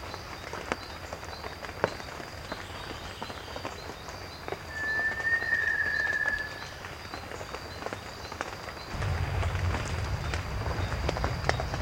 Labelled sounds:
Little Tinamou (Crypturellus soui)
- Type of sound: song